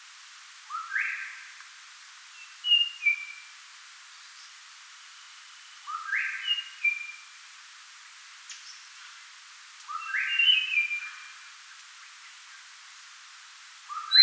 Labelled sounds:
Fülleborn's Boubou (Laniarius fuelleborni)
- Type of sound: call
- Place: Dibililo camp, Mafwemiro forest, Mpwapwa, Dodoma Region, Tanzania
- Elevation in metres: 1972
- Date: 2019-06-10 07:15